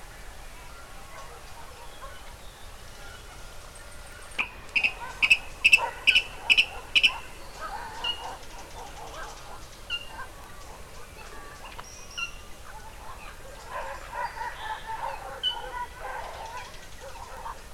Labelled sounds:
Virginia Rail (Rallus limicola)
- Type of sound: song